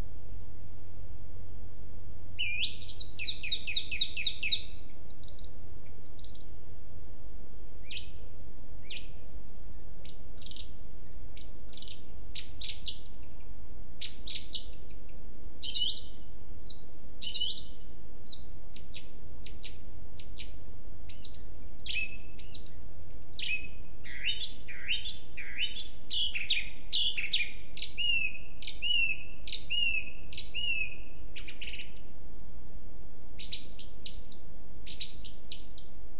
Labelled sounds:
Song Thrush (Turdus philomelos)
- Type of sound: song